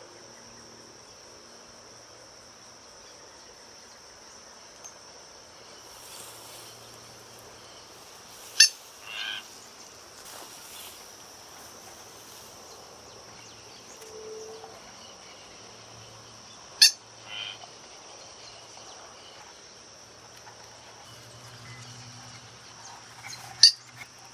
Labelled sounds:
Little Cuckoo (Coccycua minuta)
- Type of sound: alarm call